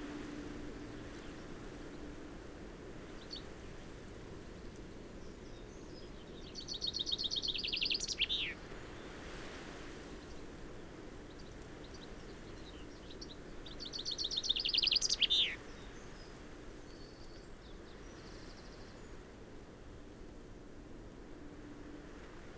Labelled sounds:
Common Chaffinch (Fringilla coelebs)
- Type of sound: song